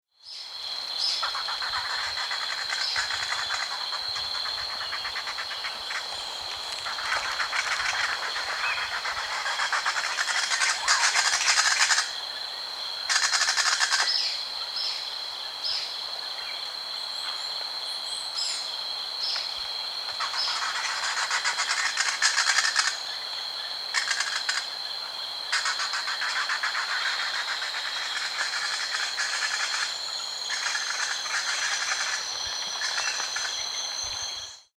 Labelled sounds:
Band-backed Wren (Campylorhynchus zonatus)
- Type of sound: call
- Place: PN Tatamá, Montezuma trail near Pueblo Rico, Risaralda, Colombia
- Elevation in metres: 1600
- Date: 2010-01-01 07:30